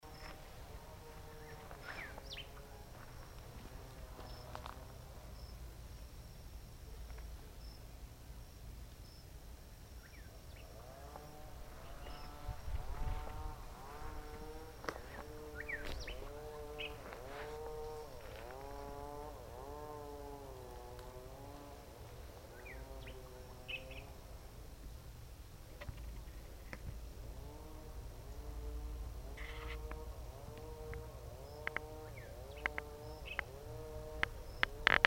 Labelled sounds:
Rufous-collared Thrush (Turdus rufitorques)
- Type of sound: song
- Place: Montaña de Izopo, Sector Las Moras, Honduras
- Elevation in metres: 1400
- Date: 2016-02-24 16:30